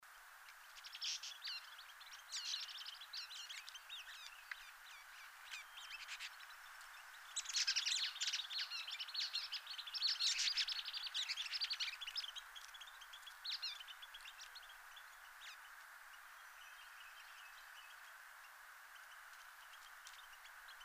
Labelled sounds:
Brown-headed Nuthatch (Sitta pusilla)
- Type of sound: call
- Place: White Oak (near Newport), Carteret County, North Carolina, United States
- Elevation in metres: 10
- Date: 2021-04-05 07:03